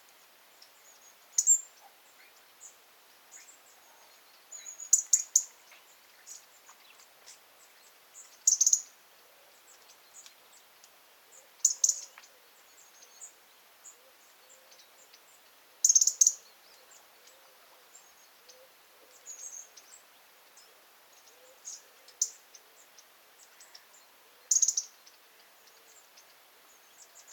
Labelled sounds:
European Robin (Erithacus rubecula)
- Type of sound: call